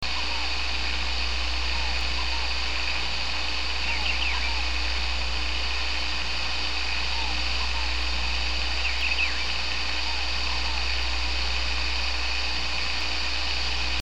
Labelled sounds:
Scaled Dove (Columbina squammata)
- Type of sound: song
- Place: Praia do Gamela, Sirinhaém, Pernambuco, Brazil
- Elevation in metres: 0
- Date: 2006-12-10 6:30